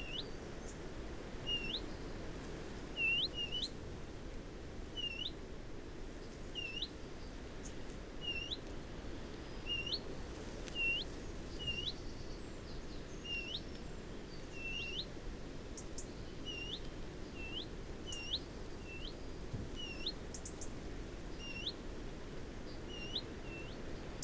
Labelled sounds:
Willow Warbler (Phylloscopus trochilus)
- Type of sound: call